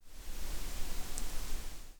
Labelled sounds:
Boreal Owl (Aegolius funereus)
- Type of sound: song
- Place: Montfort-sur-Boulzane, Aude, Occitanie, France
- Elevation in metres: 1300
- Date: 2021-02-28 03:55